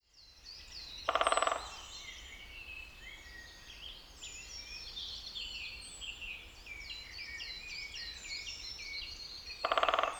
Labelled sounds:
Great Spotted Woodpecker (Dendrocopos major)
- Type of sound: song
- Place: Yarner Wood, Dartmoor, Devon, United Kingdom
- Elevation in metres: 220
- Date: 2015-04-15 07:30